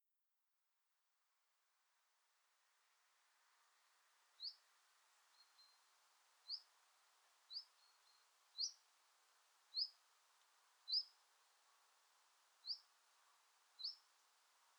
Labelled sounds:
Common Chiffchaff (Phylloscopus collybita)
- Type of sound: call
- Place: Arnhem, Arnhem, Gelderland, Netherlands
- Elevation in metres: 10
- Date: 2017-09-09 07:10